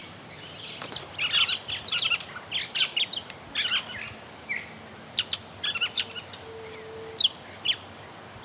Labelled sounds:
Grey Silky-flycatcher (Ptiliogonys cinereus)
- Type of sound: call
- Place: Volcán del Fuego, Jalisco, Mexico
- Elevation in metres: 1200
- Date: 2002-03-25 18:00
- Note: ID certainty 100%. (Archiv. tape 141 side B track 44 seq. B)